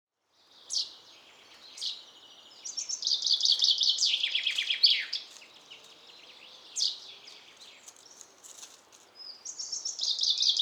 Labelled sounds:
Common Chaffinch (Fringilla coelebs)
- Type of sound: song
- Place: Kolochava, Mizhhirs'kyi district, Zakarpattia Oblast, Ukraine
- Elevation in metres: 1300
- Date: 2023-05-11 08:30